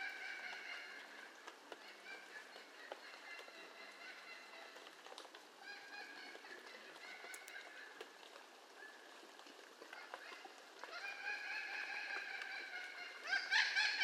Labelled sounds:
Thick-billed Parrot (Rhynchopsitta pachyrhyncha)
- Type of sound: call